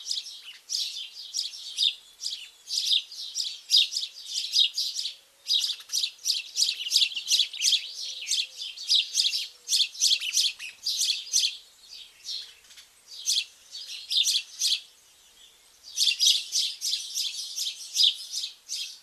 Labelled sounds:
House Sparrow (Passer domesticus)